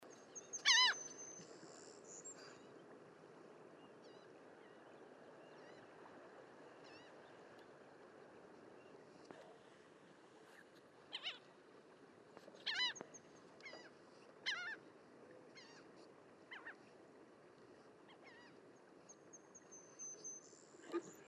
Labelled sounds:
Laughing Gull (Leucophaeus atricilla)
- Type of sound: call
- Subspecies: megalopterus
- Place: Guásimas, Guaymas, Sonora, Mexico
- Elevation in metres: 5
- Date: 2018-05-08 11:12